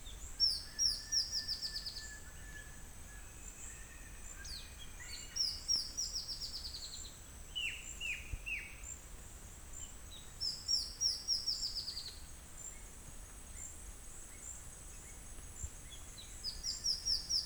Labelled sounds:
Dot-winged Antwren (Microrhopias quixensis)
- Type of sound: song
- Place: Pipeline Road, Soberania National Park, Panama
- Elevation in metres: 70
- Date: 2017-05-06 08:10